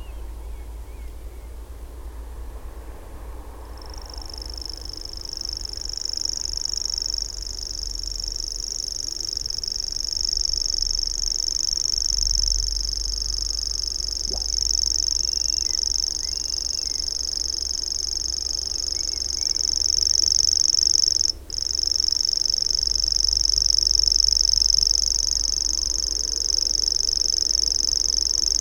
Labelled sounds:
Common Grasshopper Warbler (Locustella naevia)
- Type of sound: song